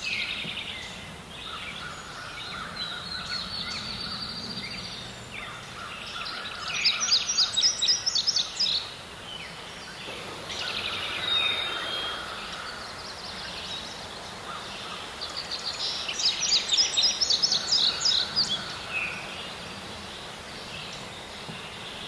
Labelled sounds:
Indigo Bunting (Passerina cyanea)
- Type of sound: song